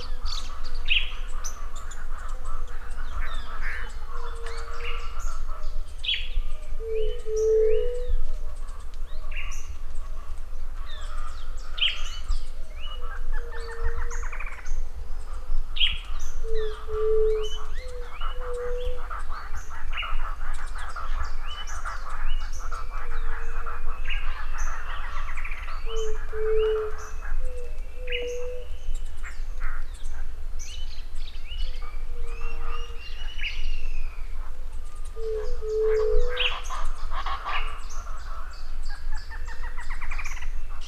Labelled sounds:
Bolivian Slaty Antshrike (Thamnophilus sticturus)